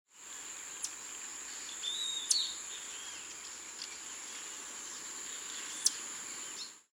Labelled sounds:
Veraguan Mango (Anthracothorax veraguensis)
- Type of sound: call
- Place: Las Lajas, Panama
- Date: 2015-02-27 16:00